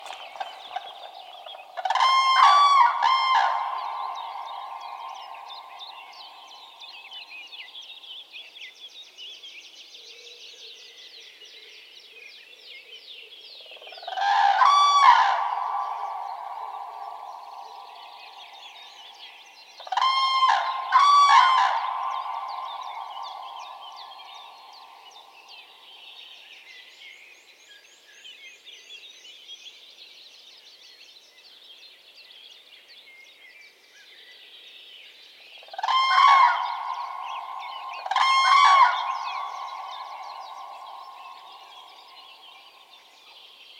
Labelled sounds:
Common Crane (Grus grus)
- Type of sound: song
- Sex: female, male
- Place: Stolowe Mts. National Park, kłodzki, Województwo dolnośląskie, Poland
- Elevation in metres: 700
- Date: 2019-06-04 05:40
- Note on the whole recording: 2 breeding birds on the bog